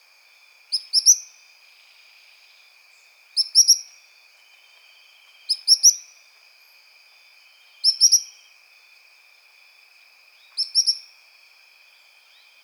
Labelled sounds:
Tropical Kingbird (Tyrannus melancholicus)
- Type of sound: call, song
- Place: RNA Arrierito Anqioqueño, Anorí, Antioquia, Colombia
- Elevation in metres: 1600
- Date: 2020-03-08 17:00